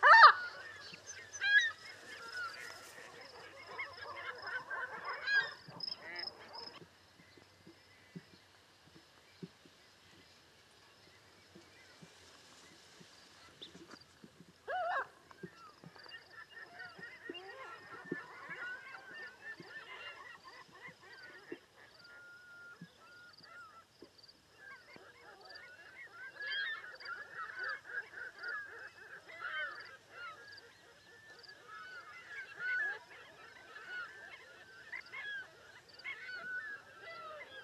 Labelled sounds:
California Gull (Larus californicus)
- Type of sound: call